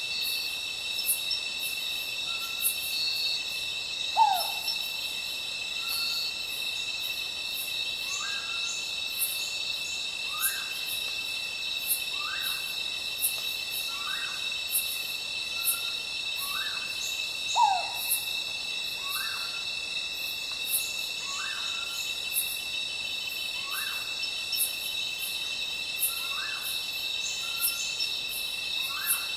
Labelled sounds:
Sunda Scops Owl (Otus lempiji)
- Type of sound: song